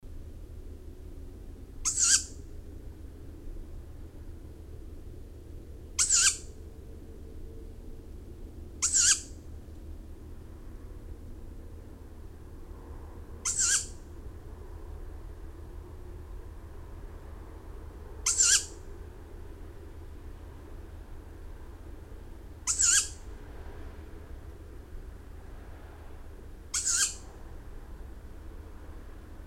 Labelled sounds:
Tawny Owl (Strix aluco)
- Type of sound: begging call
- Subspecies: sylvatica
- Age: juvenile
- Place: Ryedale District (near Helperthorpe), North Yorkshire, England, United Kingdom
- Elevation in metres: 80
- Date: 2012-08-03 23:10
- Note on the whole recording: Two tawny owl fledglings ... parabolic recording